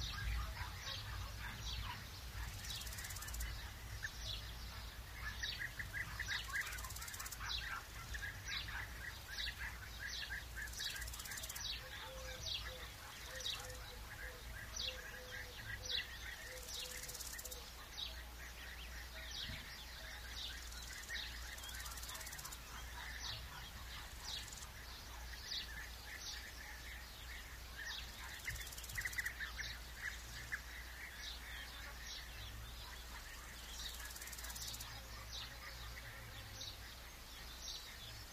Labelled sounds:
European Bee-eater (Merops apiaster)